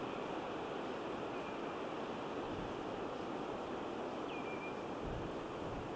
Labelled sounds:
Common Redshank (Tringa totanus)
- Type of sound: call, flight call, nocturnal flight call
- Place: Filey, North Yorkshire, England, United Kingdom
- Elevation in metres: 40
- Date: 2021-05-16 01:04